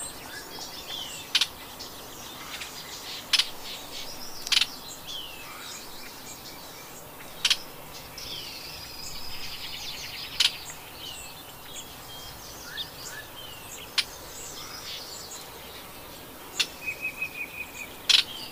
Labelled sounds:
Hooded Oriole (Icterus cucullatus)
- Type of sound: call